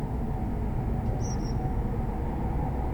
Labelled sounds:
Tree Pipit (Anthus trivialis)
- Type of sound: nocturnal flight call
- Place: Oldenburg, Niedersachsen, Germany
- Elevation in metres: 10
- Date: 2022-08-26 04:08